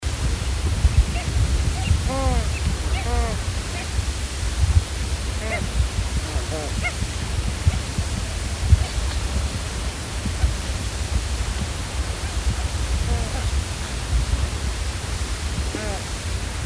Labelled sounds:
Andean Flamingo (Phoenicoparrus andinus)
- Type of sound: call
- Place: Jujuy: La Cruz, Laguna Pozuelos, Argentina
- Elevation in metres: 3599
- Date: 2019-02-03 14:40